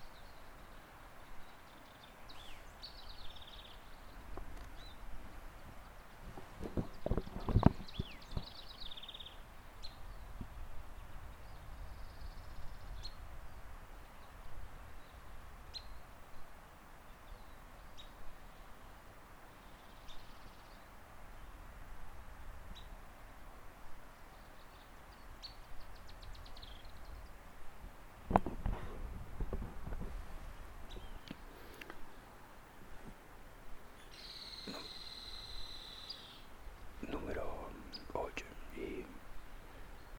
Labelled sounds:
Buff-winged Cinclodes (Cinclodes fuscus)